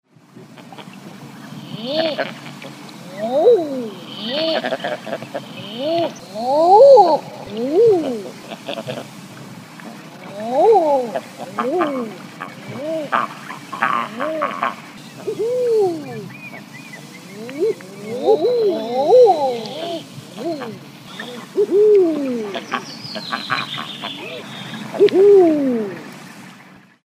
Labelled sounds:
Common Eider (Somateria mollissima)
- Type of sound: Display song
- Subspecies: mollissima
- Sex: female, male
- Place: Grindøysundet, Tromsø, Norway
- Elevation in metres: 0
- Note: Grindøysund, recorded from Grindøya